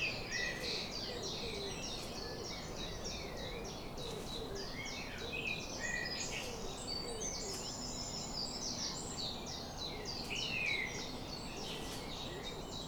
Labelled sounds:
Common Wood Pigeon (Columba palumbus)
- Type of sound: call